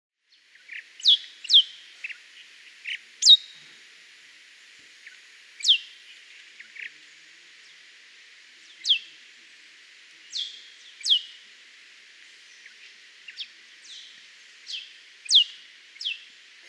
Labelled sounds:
White-faced Starling (Sturnornis albofrontatus)
- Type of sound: call
- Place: Martin's Lodge area, Sri Lanka
- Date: 2016-03-30 12:00